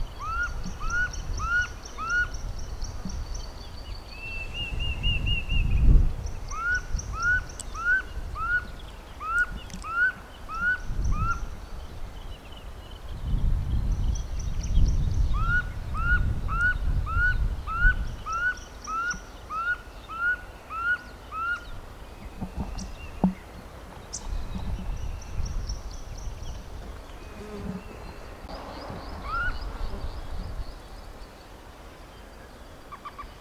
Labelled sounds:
Common Scimitarbill (Rhinopomastus cyanomelas)
- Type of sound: call